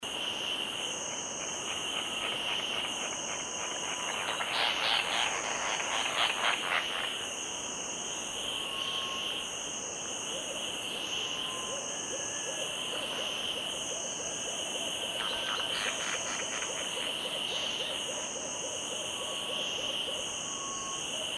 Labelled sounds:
White Tern (Gygis alba)
- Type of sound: call
- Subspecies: candida
- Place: Ngarmeduu Bay Conservation Area, Koror, Palau
- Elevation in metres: 0
- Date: 2002-02-01 07:02
- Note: Calls as a bird takes over the perch of its mate